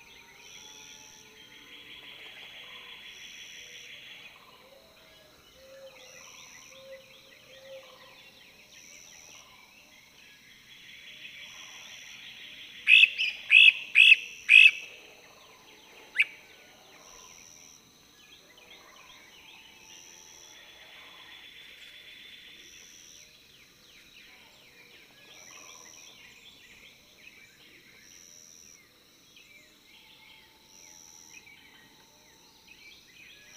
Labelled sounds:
Great Crested Flycatcher (Myiarchus crinitus)
- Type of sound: call